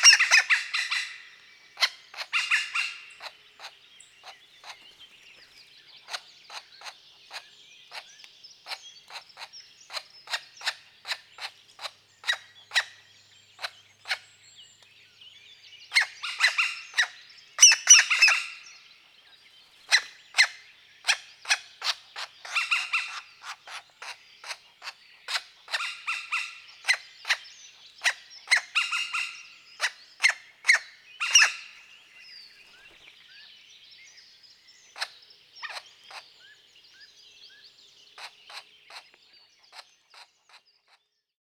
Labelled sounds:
European Green Woodpecker (Picus viridis)